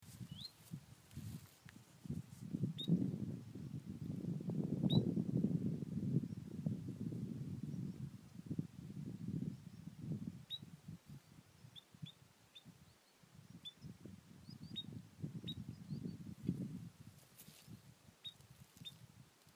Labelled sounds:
Spotted Sandpiper (Actitis macularius)
- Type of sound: alarm call, call
- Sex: female
- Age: juvenile
- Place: Wildhorse Lake, Steens Mountain, Princeton, Harney County, Oregon, United States
- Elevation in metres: 2600
- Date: 2015-08-07 15:30
- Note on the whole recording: This is what I assume to be an adult male with three quite young juveniles in tow. They were somewhat alarmed by my presence and the mother seems to be calling in the juveniles to get them to come to her and the juveniles are chittering the whole time in the background. They were about 20ft from me